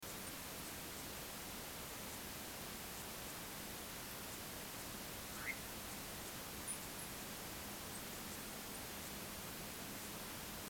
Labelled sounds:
European Nightjar (Caprimulgus europaeus)
- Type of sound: call
- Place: Solsonès (near Sant Llorenç de Morunys), Lleida, Catalunya, Spain
- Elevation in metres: 950
- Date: 2021-08-25 01:50
- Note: Audiomoth 1.1.0. Nocmig session - calm and dry night - migration